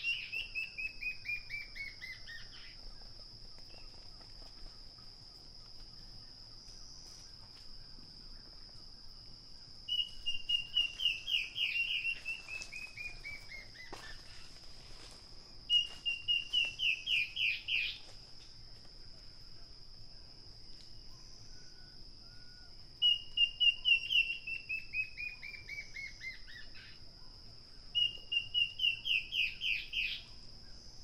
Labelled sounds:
Imeri Warbling Antbird (Hypocnemis flavescens)
- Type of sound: song